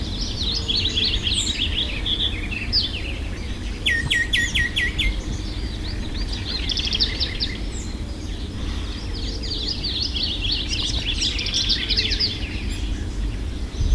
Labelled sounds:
Southern Yellowthroat (Geothlypis velata)
- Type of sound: song
- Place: Victoria, Entre Ríos, Argentina
- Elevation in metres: 10
- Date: 2019-12-03 07:00